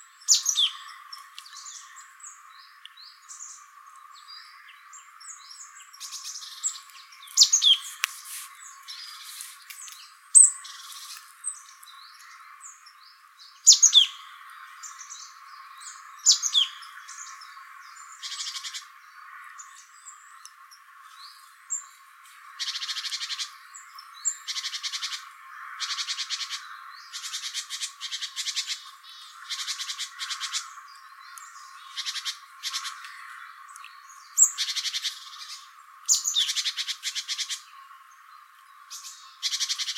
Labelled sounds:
Marsh Tit (Poecile palustris)
- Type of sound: call